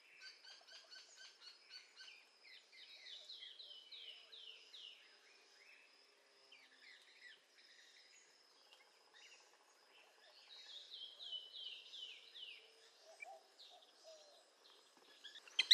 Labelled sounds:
Thick-billed Kingbird (Tyrannus crassirostris)
- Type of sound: call